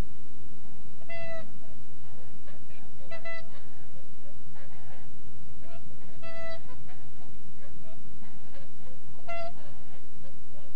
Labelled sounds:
Whooper Swan (Cygnus cygnus)
- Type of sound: nocturnal flight call